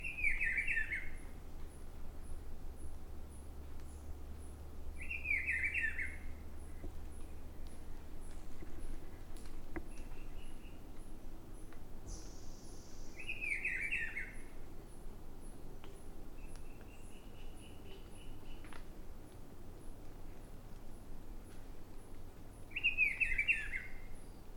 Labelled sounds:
Black-billed Peppershrike (Cyclarhis nigrirostris)
- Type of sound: song
- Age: adult
- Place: Cabañas San Isidro, Cosanga, Quijos, Napo, Ecuador
- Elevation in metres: 2100
- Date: 2022-07-18 09:00